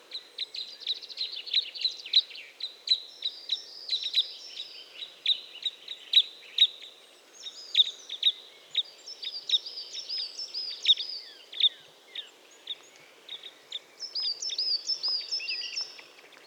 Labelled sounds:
Red Crossbill (Loxia curvirostra)
- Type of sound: flight call
- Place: Bellefontaine, Jura, Bourgogne-Franche-Comté, France
- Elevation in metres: 1300
- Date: 2021-04-19 06:30